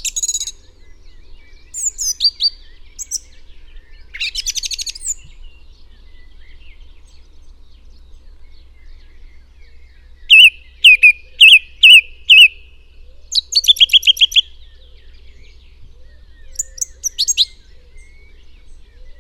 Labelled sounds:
Song Thrush (Turdus philomelos)
- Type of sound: song